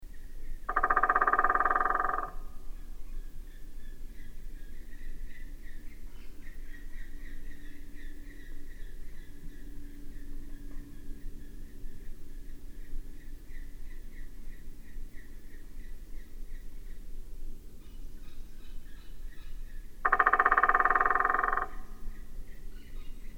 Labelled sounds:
White-backed Woodpecker (Dendrocopos leucotos)
- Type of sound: drumming
- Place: Parikkala, South Karelia, Finland
- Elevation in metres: 70
- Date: 2018-02-18 11:00